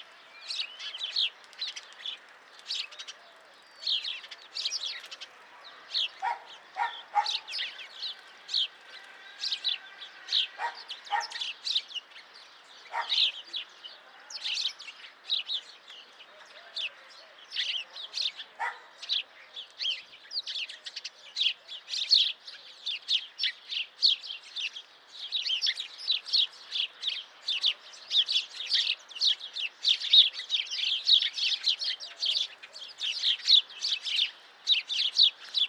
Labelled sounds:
Italian Sparrow (Passer italiae)